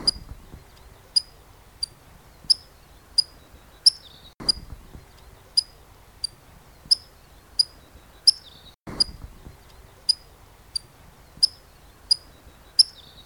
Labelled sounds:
Eurasian Coot (Fulica atra)
- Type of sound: call
- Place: Falsterbo, Nabben, Sweden
- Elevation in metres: 2
- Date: 2010-05-20 04:40
- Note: Call notes repeated three times